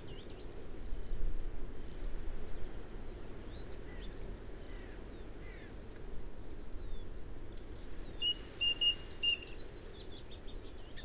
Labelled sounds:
Song Thrush (Turdus philomelos)
- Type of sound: song